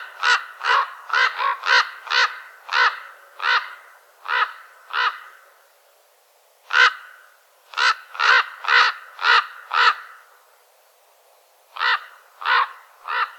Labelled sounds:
Northern Raven (Corvus corax)
- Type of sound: call